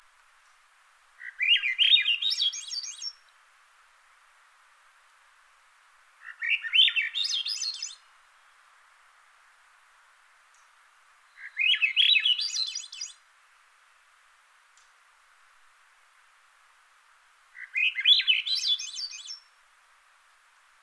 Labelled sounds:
Swainson's Thrush (Catharus ustulatus)
- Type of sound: song
- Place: Elpoca Creek, Kananaskis Lakes, Alberta, Canada
- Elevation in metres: 1880
- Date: 2007-06-24 19:03